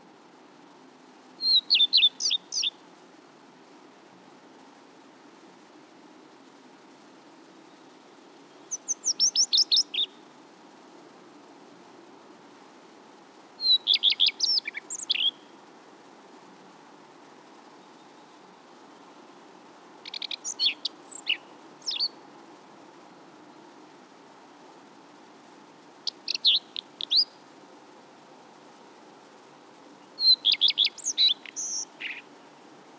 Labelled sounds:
Common Redstart (Phoenicurus phoenicurus)
- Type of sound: imitation, song
- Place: Krondiket, Falun, Sweden
- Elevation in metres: 220
- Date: 1978-05-24 06:15
- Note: Song with mimicry of Willow Warbler, from a pine top in the edge of the forest. Sunny and warm morning. Traffic noise has been filtered. (Old tape recording.)